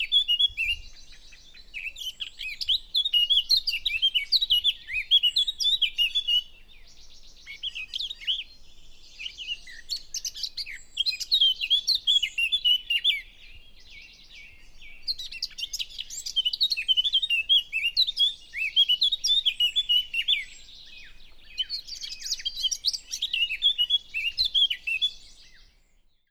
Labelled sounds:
Eurasian Blackcap (Sylvia atricapilla)
- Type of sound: song